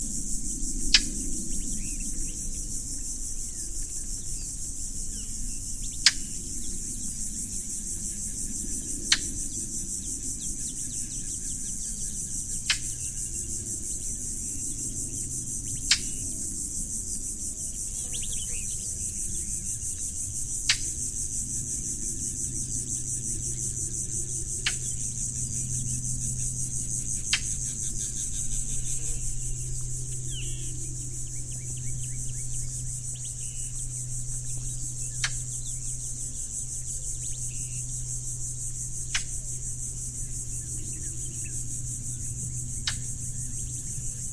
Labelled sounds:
Long-billed Thrasher (Toxostoma longirostre)
- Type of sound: call
- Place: General Bravo, Nuevo León, Mexico
- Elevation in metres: 260
- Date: 2017-07-17 09:30